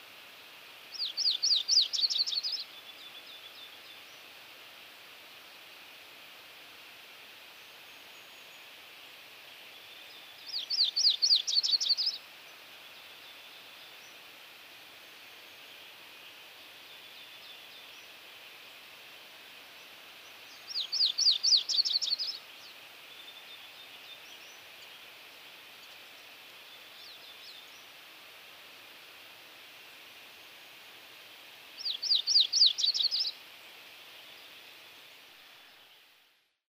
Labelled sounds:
Audubon's Warbler (Setophaga auduboni)
- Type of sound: song